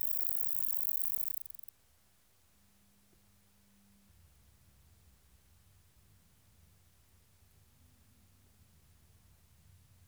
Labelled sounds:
Long-winged Conehead (Conocephalus fuscus)
- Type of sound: calling song